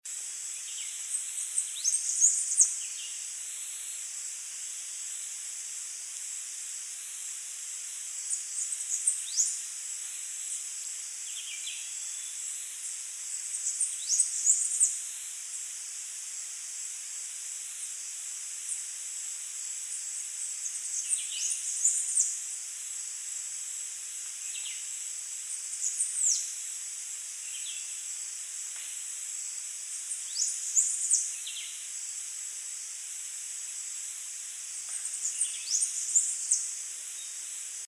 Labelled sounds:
Bananaquit (Coereba flaveola)
- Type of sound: song
- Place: Igarapé do Limão, Ilha do Curuá, Arquipélago do Bailique, Macapá, Amapá, Brazil
- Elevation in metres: 30
- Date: 1996-11-14 8:45
- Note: DCB 122-8